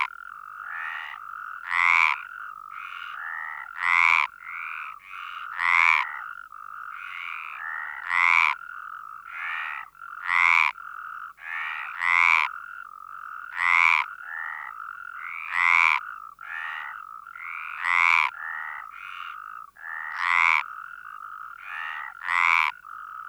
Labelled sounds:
Mediterranean Tree Frog (Hyla meridionalis)
- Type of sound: advertisement call